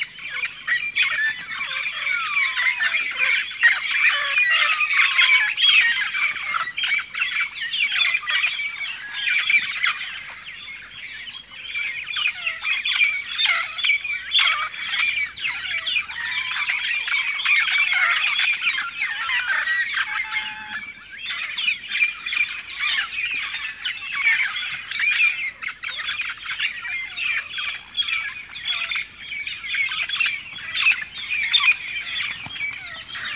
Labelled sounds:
Red-lored Amazon (Amazona autumnalis)
- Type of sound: call